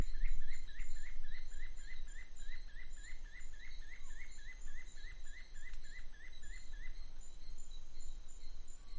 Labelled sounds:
Spotted Puffbird (Bucco tamatia)
- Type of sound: song
- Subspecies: tamatia
- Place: Honey Pond, Karanambu Ranch, Guyana
- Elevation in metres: 100
- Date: 2010-03-19 18:15